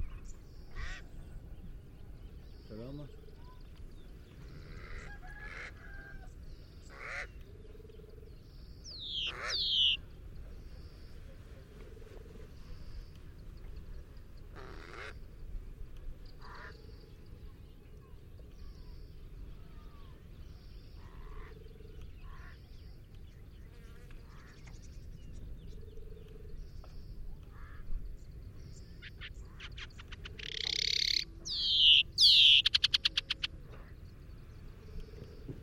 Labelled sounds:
Littoral Rock Thrush (Monticola imerina)
- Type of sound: song